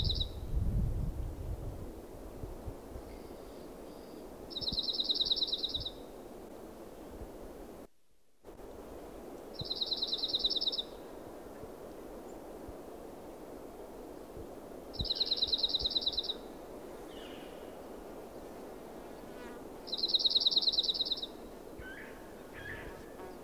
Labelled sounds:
Dark-eyed Junco (Junco hyemalis)
- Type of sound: song